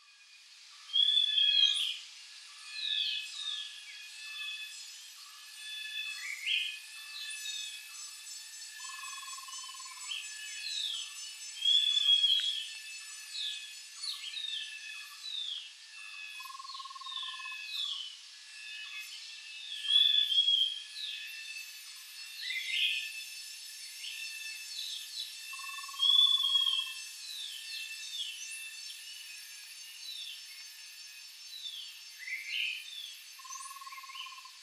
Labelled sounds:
Spot-necked Babbler (Stachyris strialata)
- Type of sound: song
- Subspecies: tonkinensis
- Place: Nahm Dong park, Ban Xiang, Luang Prabang, Laos
- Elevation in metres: 550
- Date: 2021-04-13 07:45